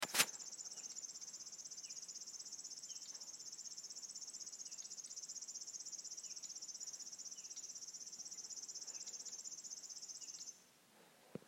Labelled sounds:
River Warbler (Locustella fluviatilis)
- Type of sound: song
- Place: Nordmaling Municipality, Västerbottens län, Sweden
- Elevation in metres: 10
- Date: 2018-07-01 23:00